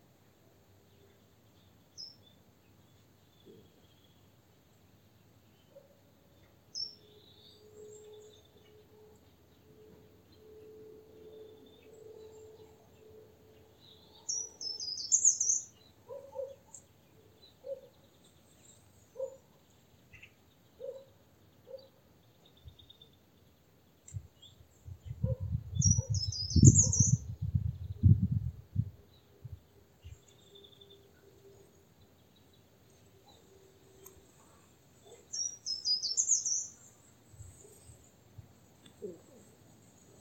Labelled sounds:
Short-toed Treecreeper (Certhia brachydactyla)
- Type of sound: song